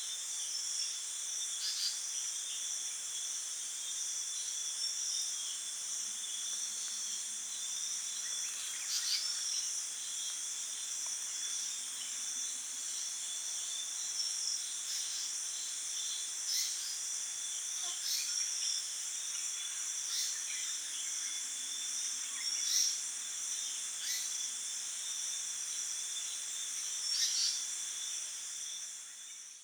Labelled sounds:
Red-bellied Paradise Flycatcher (Terpsiphone rufiventer)
- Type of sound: call